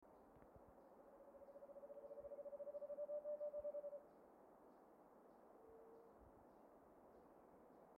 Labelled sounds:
Scaled Antpitta (Grallaria guatimalensis)
- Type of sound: song
- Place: Mindo, Pichincha, Ecuador
- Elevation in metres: 1300
- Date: 2006-09-20